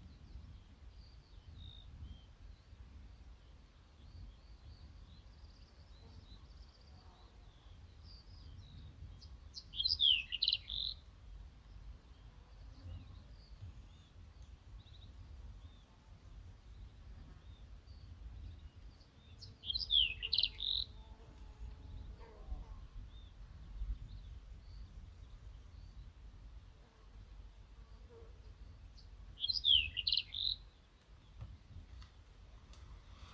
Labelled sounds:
Black-headed Bunting (Emberiza melanocephala)
- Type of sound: song